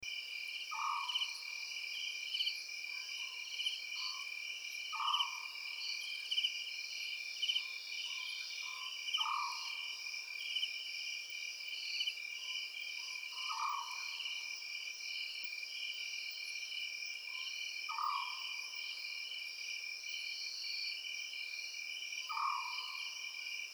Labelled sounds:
African Scops Owl (Otus senegalensis)
- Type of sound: call
- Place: Mmabolela Reserve, Limpopo, South Africa
- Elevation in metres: 750
- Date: 2014-11-28 07:00
- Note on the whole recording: A group of African Scops Owls calling in gallery forest along a dry river bed on the Limpopo River. This is part of a 17 hour long recording session where the mics were left in the river bed and I was about 5-10km at the homestead in the reserve. Recording has been significantly amplified